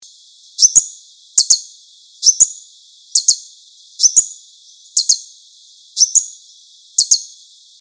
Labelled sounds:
Lesser Violetear (Colibri cyanotus)
- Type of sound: call
- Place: Cerro Gabinete, Colombia
- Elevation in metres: 2500
- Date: 2019-02-08 13:30